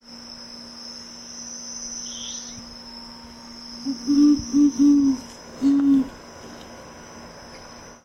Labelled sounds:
Great Horned Owl (Bubo virginianus)
- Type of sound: song
- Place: Los Llanos, Apure, Venezuela
- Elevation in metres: 90
- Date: 2011-02-13 00:00